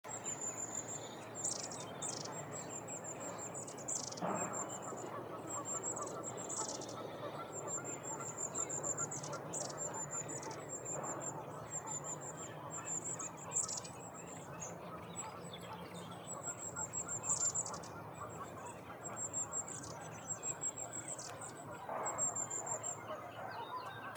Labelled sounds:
Long-tailed Tit (Aegithalos caudatus)
- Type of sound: call
- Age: adult
- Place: WWT London Wetland Centre (near London), Greater London, England, United Kingdom
- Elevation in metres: 0
- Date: 2021-05-12 09:27